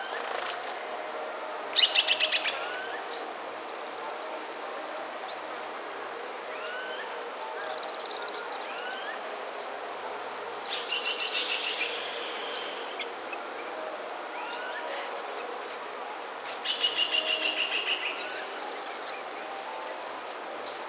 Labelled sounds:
Hispaniolan Woodpecker (Melanerpes striatus)
- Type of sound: call
- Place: Los Limones, Dominican Republic
- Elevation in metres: 280
- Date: 2014-09-30 10:00